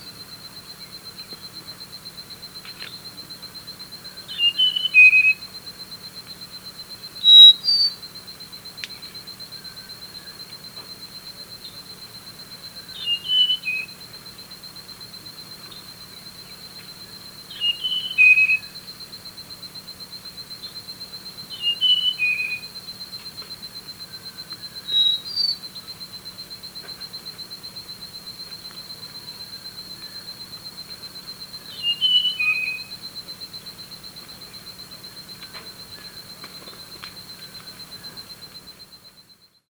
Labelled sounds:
Slaty-backed Nightingale-Thrush (Catharus fuscater)